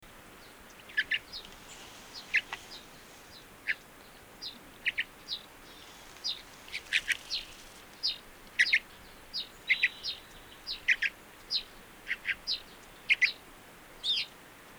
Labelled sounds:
Black Rosy Finch (Leucosticte atrata)
- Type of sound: call
- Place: Beartooth Pass, Park Co., Wyoming, United States
- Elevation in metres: 3300
- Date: 2013-07-27 06:40
- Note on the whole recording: natural vocalizations; various calls from a flock of five birds (two males and three females) moving around the upper end of a small snowbank on a talus and cliffy slope surrounded by alpine tundra